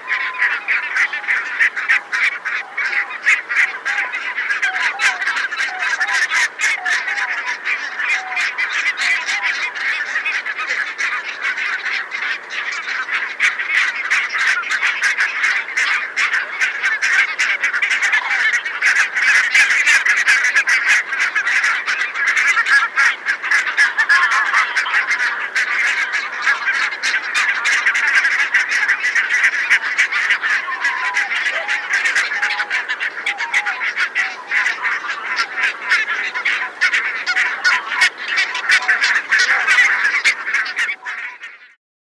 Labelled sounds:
Barnacle Goose (Branta leucopsis)